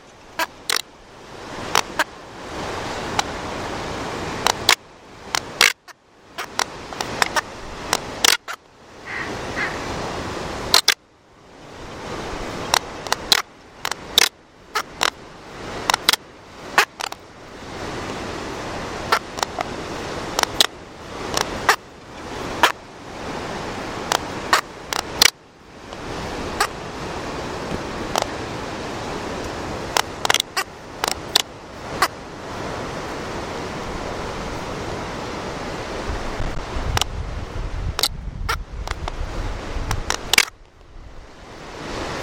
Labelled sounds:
Red-footed Booby (Sula sula)
- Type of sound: call
- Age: juvenile
- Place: Tromelin Island, France
- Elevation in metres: 10
- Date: 2013-04-30 11:00
- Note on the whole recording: Sounds of adult and chick from the nest